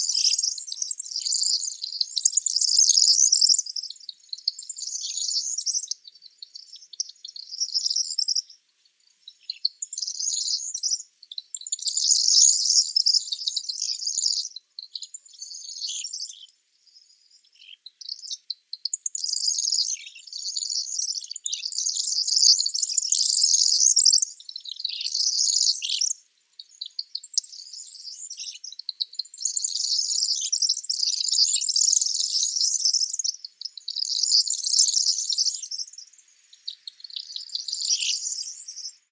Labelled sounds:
Corn Bunting (Emberiza calandra)